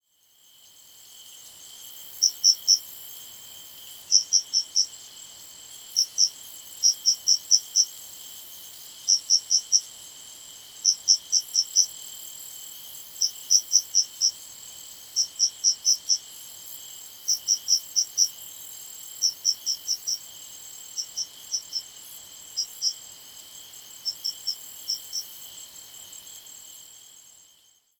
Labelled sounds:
Velarifictorus beybienkoi
- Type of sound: calling song
- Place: Jiuduansha Wetland National Nature Reserve, Shanghai, China
- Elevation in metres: 0
- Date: 2023-09-06 20:57